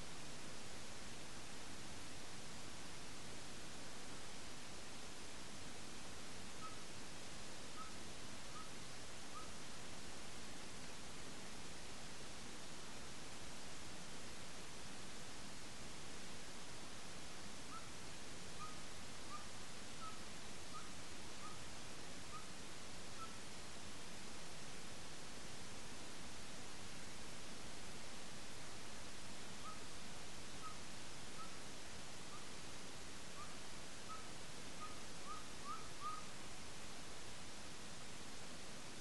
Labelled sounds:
Golden Eagle (Aquila chrysaetos)